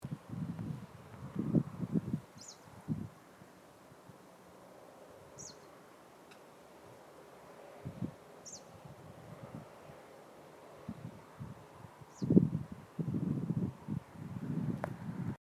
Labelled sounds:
Greenish Warbler (Phylloscopus trochiloides)
- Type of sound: call
- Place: Gott, Shetland Islands, Scotland, United Kingdom
- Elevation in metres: 30
- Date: 2019-08-28 11:30
- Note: Calls from migrant in garden